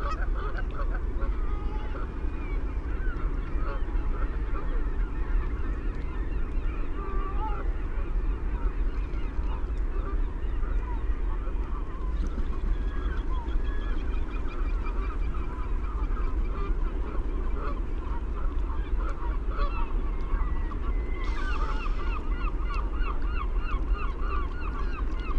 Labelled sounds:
Canada Goose (Branta canadensis)
- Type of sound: call